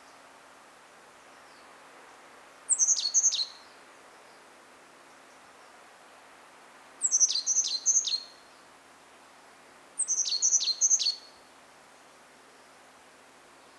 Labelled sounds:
African Blue Tit (Cyanistes teneriffae)